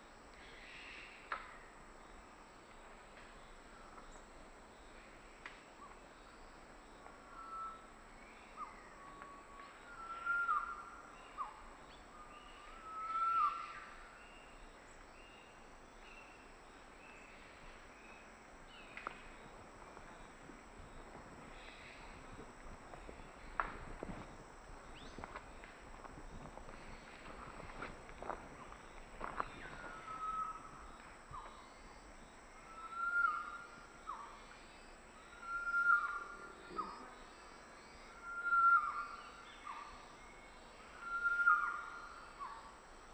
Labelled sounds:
Pavonine Quetzal (Pharomachrus pavoninus)
- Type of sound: song